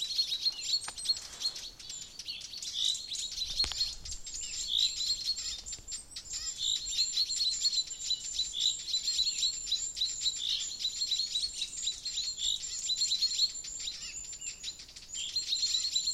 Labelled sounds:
Common Chaffinch (Fringilla coelebs)
- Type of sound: alarm call